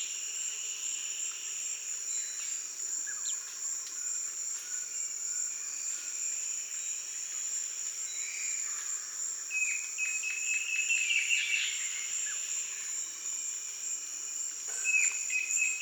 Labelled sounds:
Spix's Warbling Antbird (Hypocnemis striata)
- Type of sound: song